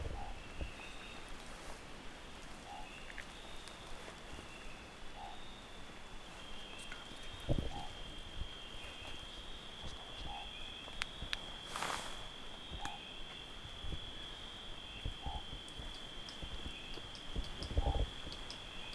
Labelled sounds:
Long-whiskered Owlet (Xenoglaux loweryi)
- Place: Pardo Miguel, Rioja, San Martín, Peru
- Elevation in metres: 1900
- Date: 2021-12-14 16:00